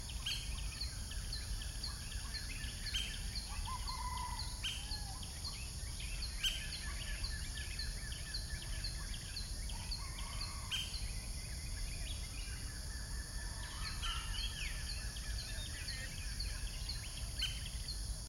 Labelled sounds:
Laced Woodpecker (Picus vittatus)
- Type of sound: call
- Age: adult
- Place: Goldhill Avenue Forest Patch, Singapore
- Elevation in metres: 20
- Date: 2022-05-22 07:00